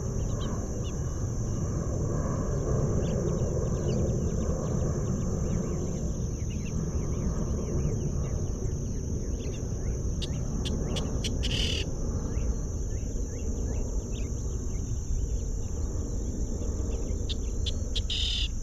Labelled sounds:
Aztec Rail (Rallus tenuirostris)
- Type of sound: song